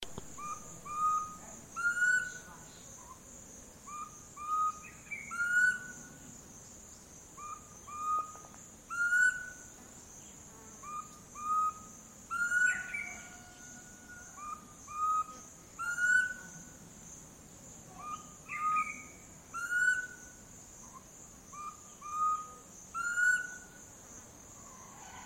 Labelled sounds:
Black Cuckoo (Cuculus clamosus)
- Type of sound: song
- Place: Xanadu Farm, Lusaka, Zambia
- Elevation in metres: 1300
- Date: 2013-01-04 13:30